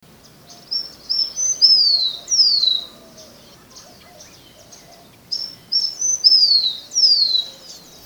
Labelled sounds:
Rufous-collared Sparrow (Zonotrichia capensis)
- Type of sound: song
- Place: Sarchí, Valverde Vega, Alajuela, Costa Rica
- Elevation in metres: 950
- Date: 2014-12-15 07:00
- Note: Intervals shortened. Amplified